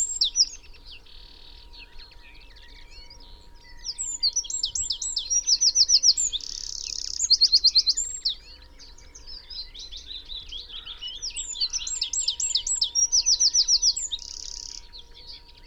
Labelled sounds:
Eurasian Wren (Troglodytes troglodytes)
- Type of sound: song